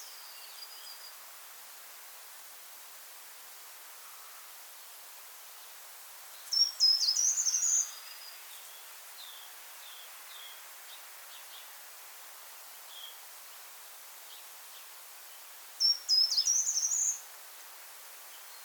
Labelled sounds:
Short-toed Treecreeper (Certhia brachydactyla)
- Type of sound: song